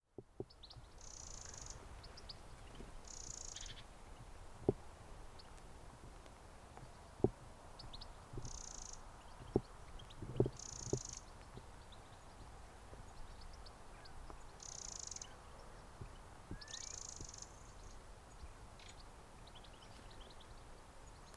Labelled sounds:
Eurasian Wren (Troglodytes troglodytes)
- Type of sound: alarm call, call
- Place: Carrigart, Ireland
- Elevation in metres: 0
- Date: 2020-07-08 08:30
- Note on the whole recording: Calls of at least one, possibly two, birds from dense shrubbery. Also Goldfinch, Dunnock and Willow Warbler, starting to mob in response to appearance of a cat